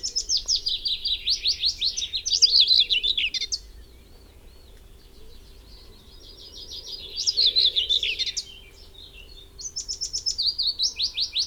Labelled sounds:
Common Whitethroat (Curruca communis)
- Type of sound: song